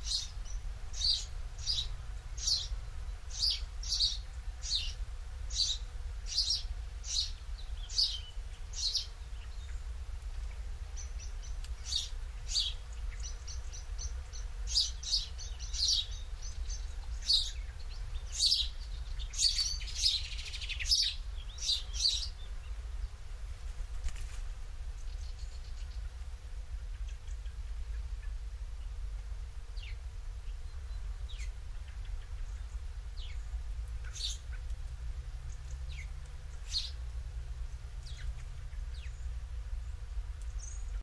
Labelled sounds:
House Sparrow (Passer domesticus)
- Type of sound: song